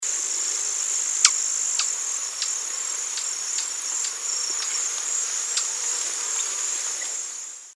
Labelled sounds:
Swallow-tailed Hummingbird (Eupetomena macroura)
- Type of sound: flight call
- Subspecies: simoni
- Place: Mucugê, Chapada Diamantina, Bahia, Brazil
- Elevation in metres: 1100
- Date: 2002-07-19 15:54
- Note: Road to Andara’. Campo rupestre